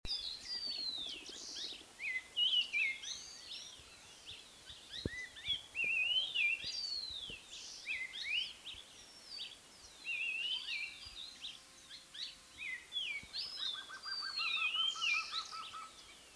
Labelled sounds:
Great Thrush (Turdus fuscater)
- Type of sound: song
- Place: Reserva Natural Encanto Andino, El Encano, Municipio de Pasto, Colombia
- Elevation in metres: 2900
- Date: 2014-05-17 06:30
- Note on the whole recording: Bosque secundario en regeneración Reserva Natural Encanto Andino, El Encano, Pasto